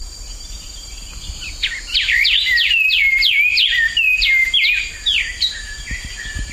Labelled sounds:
Sooty-capped Babbler (Malacopteron affine)
- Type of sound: call
- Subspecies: affine
- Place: Panti Bird Sanctuary, Johor, Malaysia
- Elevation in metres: 30
- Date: 2011-05-08